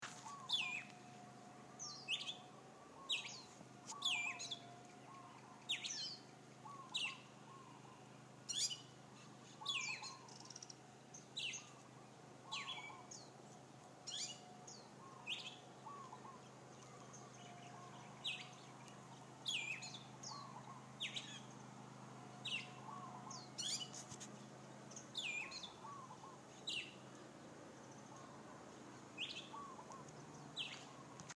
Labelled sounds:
Red-crested Cardinal (Paroaria coronata)
- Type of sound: song
- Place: Koloa, Kauai County, Hawaii, United States
- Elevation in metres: 10
- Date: 2015-11-01 08:00